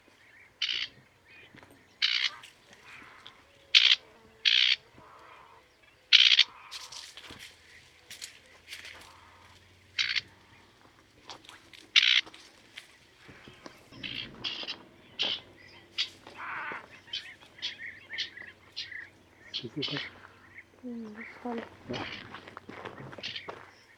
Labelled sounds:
Eurasian Reed Warbler (Acrocephalus scirpaceus)
- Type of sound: alarm call, call, raspy chatter
- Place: Vauvert, Gard, Occitanie, France
- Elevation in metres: 0
- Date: 2017-07-22 06:30